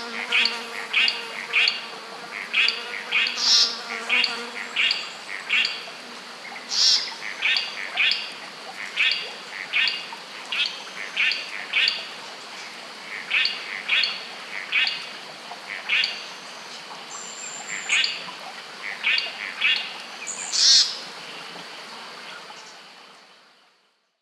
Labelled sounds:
Leaden Flycatcher (Myiagra rubecula)